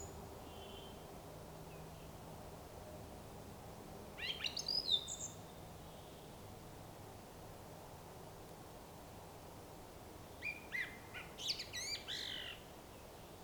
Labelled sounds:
Song Thrush (Turdus philomelos)
- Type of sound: song